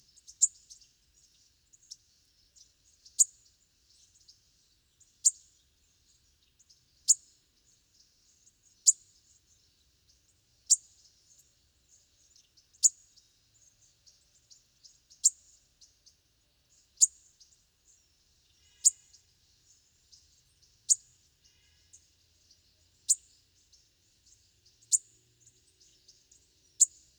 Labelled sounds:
Virginia's Warbler (Leiothlypis virginiae)
- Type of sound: call
- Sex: female
- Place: Coyoacán (near Ciudad de México), Ciudad de México, Mexico
- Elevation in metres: 2300
- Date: 2022-01-18 08:00